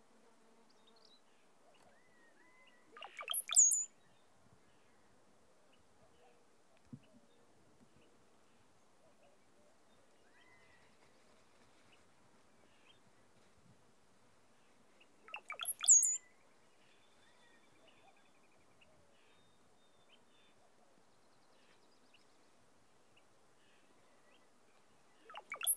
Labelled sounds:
Brown-headed Cowbird (Molothrus ater)
- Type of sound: song